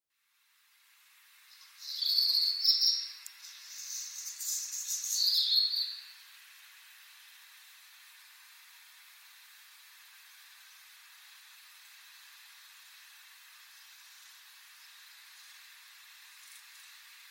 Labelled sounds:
Black Redstart (Phoenicurus ochruros)
- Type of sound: song
- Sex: male
- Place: Estuário do Âncora, Caminha, Viana do Castelo, Portugal
- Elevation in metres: 0
- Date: 2022-06-12 07:57